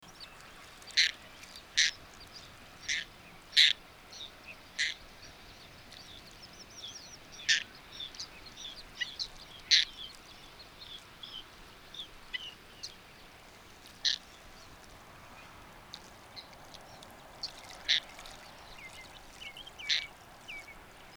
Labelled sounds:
Whiskered Tern (Chlidonias hybrida)
- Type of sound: call
- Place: Bundala National Park, Sri Lanka
- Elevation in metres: 10
- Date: 2014-04-03 17:10